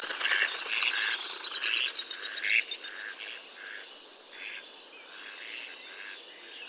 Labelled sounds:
Mallard (Anas platyrhynchos)
- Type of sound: alarm call, flight call
- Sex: female, male
- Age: juvenile
- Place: Petit-Mars, Loire-Atlantique, Pays de la Loire, France
- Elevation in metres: 10
- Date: 2022-04-30 08:49